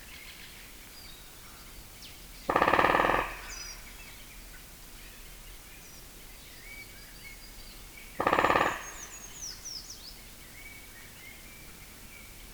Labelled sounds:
Great Spotted Woodpecker (Dendrocopos major)
- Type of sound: drumming